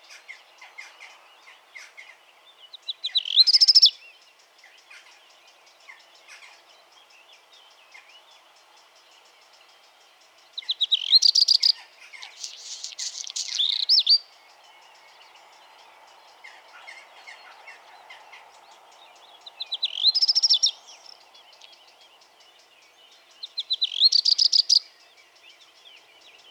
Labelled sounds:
Black Redstart (Phoenicurus ochruros)
- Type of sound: song